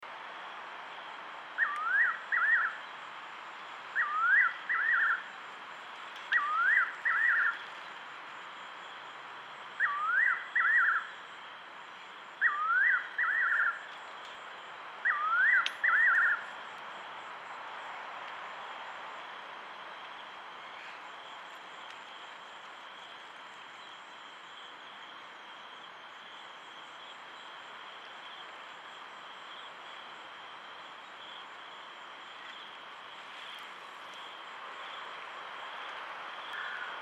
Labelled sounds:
Fiery-necked Nightjar (Caprimulgus pectoralis)
- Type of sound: song
- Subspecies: crepusculans
- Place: Bonamanzi Game Park, KwaZulu-Natal, South Africa
- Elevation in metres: 70
- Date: 2019-11-07 18:42